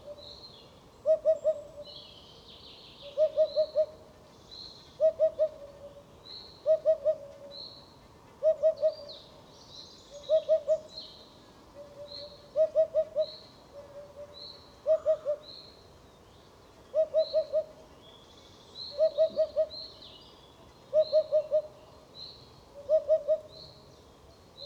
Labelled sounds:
Eurasian Hoopoe (Upupa epops)
- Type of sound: song